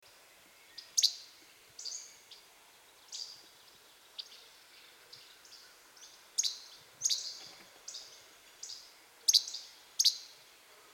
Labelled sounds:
Least Flycatcher (Empidonax minimus)
- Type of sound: call, song
- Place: Wild River State Park, Chisago County, Minnesota, United States
- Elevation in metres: 260
- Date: 2014-05-10 06:25
- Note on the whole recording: A variety of songs, calls, and squeaks from a bird actively moving about the canopy of flooded riverside woodland. Several other Least Flycatchers in the immediate vicinity, resulting in frequent chases and skirmishes (e.g. at 2:50). Likely the same bird as XC178049, though I'm not 100% certain. Recorded with Olympus LS-10S and parabolic reflector. Light filtering of low frequencies